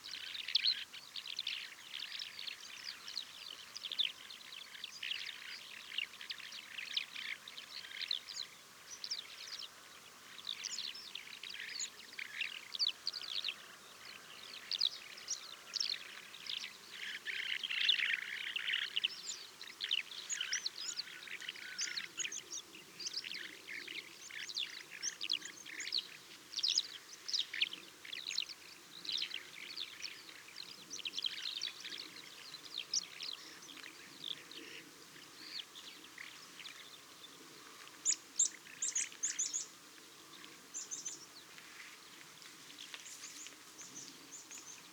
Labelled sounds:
Calandra Lark (Melanocorypha calandra)